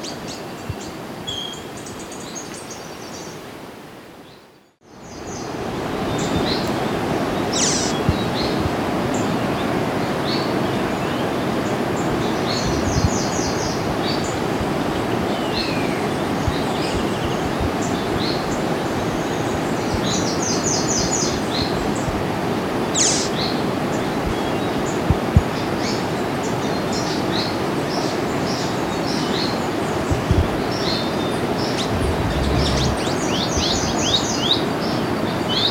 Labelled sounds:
Slaty Antwren (Myrmotherula schisticolor)
- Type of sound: song
- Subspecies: schisticolor
- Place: Carchi: Chilma, Ecuador
- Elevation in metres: 1745
- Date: 2002-02-03 09:40